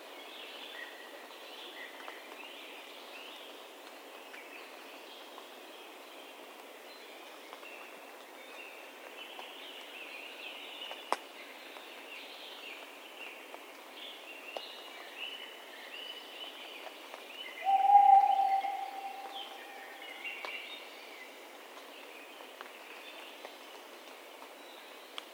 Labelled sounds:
Tawny Owl (Strix aluco)
- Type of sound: song